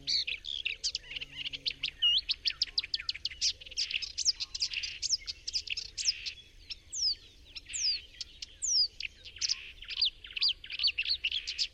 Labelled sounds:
Marsh Warbler (Acrocephalus palustris)
- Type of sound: song